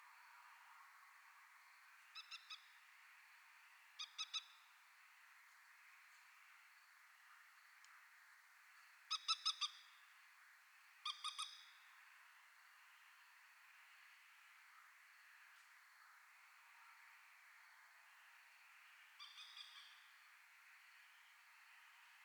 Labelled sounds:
Common Moorhen (Gallinula chloropus)
- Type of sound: nocturnal flight call
- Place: Fontaine-le-Comte, Vienne, Nouvelle-Aquitaine, France
- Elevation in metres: 140
- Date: 2020-05-18 02:51